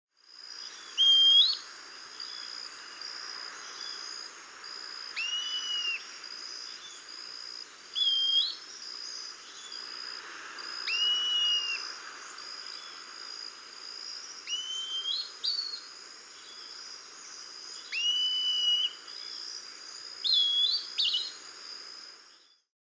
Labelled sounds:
Rusty-margined Flycatcher (Myiozetetes cayanensis)
- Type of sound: call
- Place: Weg naar Zee, Paramaribo, Suriname
- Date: 2016-03-14